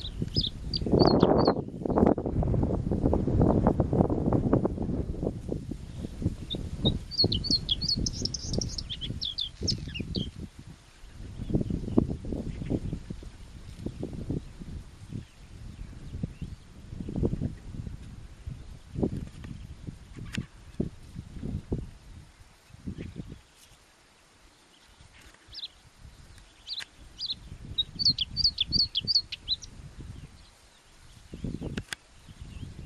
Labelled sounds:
Bluethroat (Luscinia svecica)
- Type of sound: song